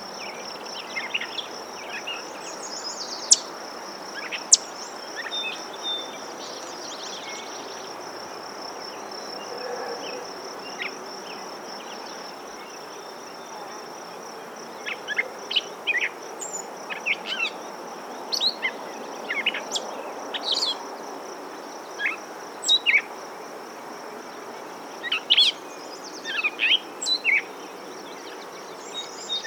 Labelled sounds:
Grey Catbird (Dumetella carolinensis)